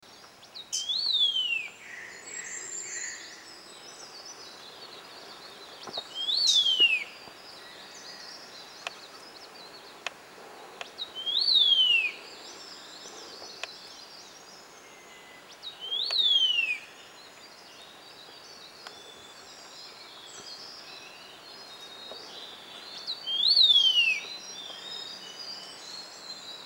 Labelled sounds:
Sunda Bush Warbler (Horornis vulcanius)
- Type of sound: song
- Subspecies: oreophilus
- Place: Mount Kinabalu, Jalan Kinabalu, Sabah, Malaysia
- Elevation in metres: 1800
- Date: 2001-09-09 07:30
- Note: Singing from tall miscanthus grass